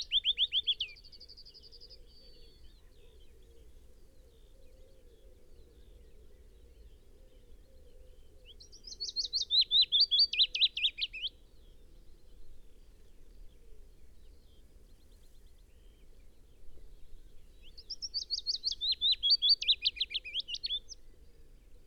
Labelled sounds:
Willow Warbler (Phylloscopus trochilus)
- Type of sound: song